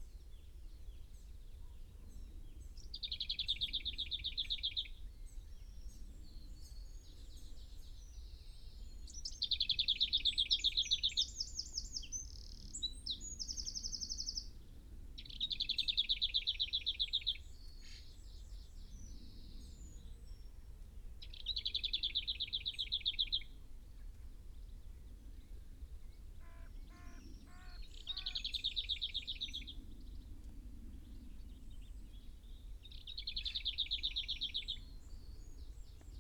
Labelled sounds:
Lesser Whitethroat (Curruca curruca)
- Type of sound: song